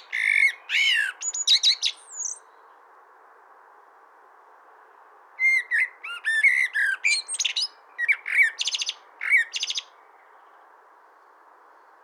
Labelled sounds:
Common Blackbird (Turdus merula)
- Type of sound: song